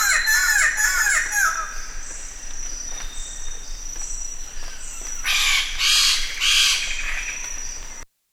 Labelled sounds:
Common Paradise Kingfisher (Tanysiptera galatea)
- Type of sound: song
- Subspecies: browningi
- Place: Foli, Halmahera, Indonesia
- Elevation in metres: 80
- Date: 2010-09-23